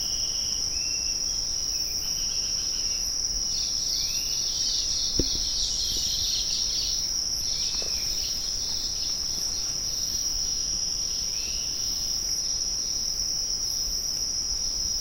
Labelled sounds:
Samoan White-eye (Zosterops samoensis)
- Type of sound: call
- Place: Gaga'ifomauga, Western Samoa
- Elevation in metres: 1200
- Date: 2015-02-17 12:00
- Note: Absent from two days of searching above 1500 m. Found at 1250 m. Small flock in canopy of relatively tall forest